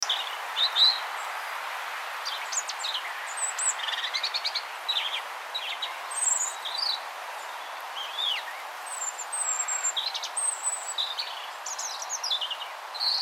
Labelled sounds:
European Robin (Erithacus rubecula)
- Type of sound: subsong
- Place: Wilhelmshaven, Niedersachsen, Germany
- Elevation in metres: 5
- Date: 2015-02-28 15:41
- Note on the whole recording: Siebethsburg Park, in a Taxus shrub, bird must have left the shrub a few secounds after the recording, as the the subsong stopped and a few secounds later a robin could be seen two meters further on in a shrub, start singing normal song, just for short, before it left for another location, obviously it was the same individual , see record XC215371 for this plain version of song